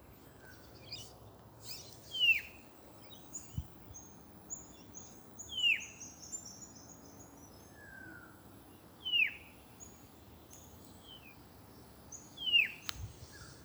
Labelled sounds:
Rufous Whistler (Pachycephala rufiventris)
- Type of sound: song
- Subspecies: rufiventris
- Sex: male
- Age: adult
- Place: Aspley, Brisbane City, Queensland, Australia
- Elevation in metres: 30
- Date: 2019-10-16 17:42
- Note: single repeated note